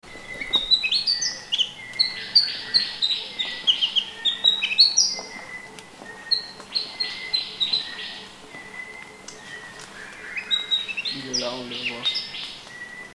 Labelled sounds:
Olive Sunbird (Cyanomitra olivacea)
- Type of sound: song
- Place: Dlinza Forest Nature Reserve, Kwazulu-Natal, South Africa
- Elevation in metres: 550
- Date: 2018-12-29 06:16